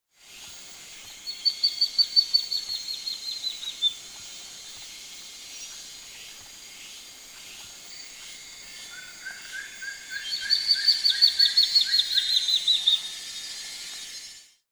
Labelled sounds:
Black-faced Antbird (Myrmoborus myotherinus)
- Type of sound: song
- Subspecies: ochrolaemus
- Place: Cristalino Jungle Lodge, MT, Brazil
- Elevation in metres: 200
- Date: 2011-08-19 8:35